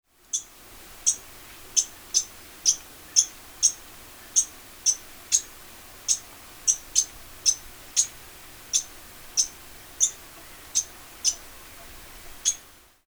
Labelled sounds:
Orange-eyed Thornbird (Phacellodomus erythrophthalmus)
- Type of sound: chamado
- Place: Pico da Caledônia - Mirante, Brazil
- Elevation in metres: 2005
- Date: 2019-06-10 07:30
- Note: 3 indivíduos visualizados